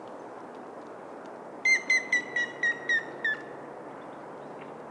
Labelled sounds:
Grey-headed Woodpecker (Picus canus)
- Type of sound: song
- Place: Tartu, Tartu City, Tartu maakond, Estonia
- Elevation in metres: 40
- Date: 2023-03-17 09:35